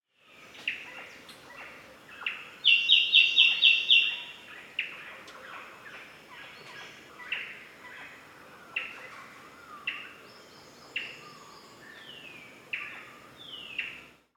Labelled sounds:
Graceful Honeyeater (Microptilotis gracilis)
- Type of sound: call, song
- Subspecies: gracilis
- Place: Old Coen Track, Iron Range National Park, Queensland, Australia
- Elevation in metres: 40
- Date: 2018-08-27 08:30